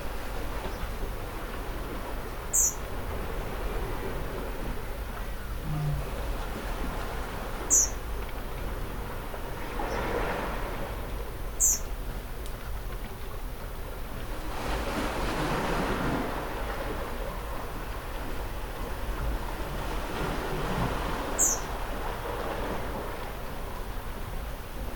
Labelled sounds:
Mediterranean Flycatcher (Muscicapa tyrrhenica)
- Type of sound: call